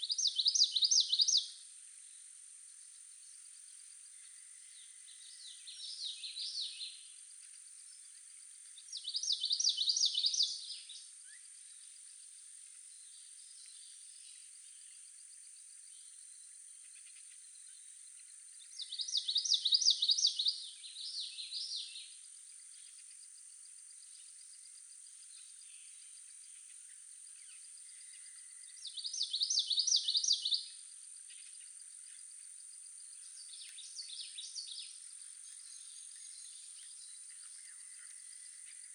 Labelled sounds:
Common Yellowthroat (Geothlypis trichas)
- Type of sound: song